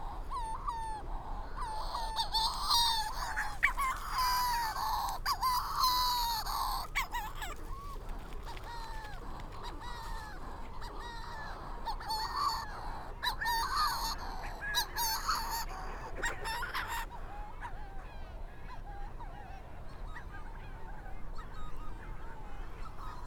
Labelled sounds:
Manx Shearwater (Puffinus puffinus)
- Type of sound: call